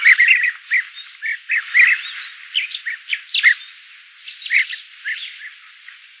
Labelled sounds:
European Bee-eater (Merops apiaster)
- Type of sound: call, flight call
- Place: Vauvert, Gard, Languedoc-Roussillon, France
- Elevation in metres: 0
- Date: 2017-04-17 14:00